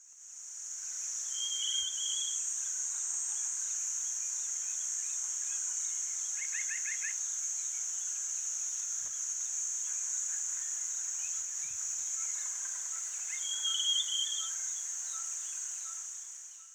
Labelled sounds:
Grey Tit-Flycatcher (Myioparus plumbeus)
- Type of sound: song
- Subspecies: plumbeus
- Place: Shai Hills Reserve (south), Greater Accra Region, Ghana
- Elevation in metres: 80
- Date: 2018-06-03 09:30
- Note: Same as XC418537, just two phrases in this cut